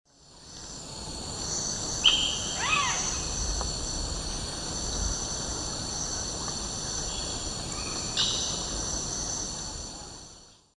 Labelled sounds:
Squirrel Cuckoo (Piaya cayana)
- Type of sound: call, calls
- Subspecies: mesura
- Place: Sucumbíos: 'La Selva Jungle Lodge', n bank Río Napo, Ecuador
- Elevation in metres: 220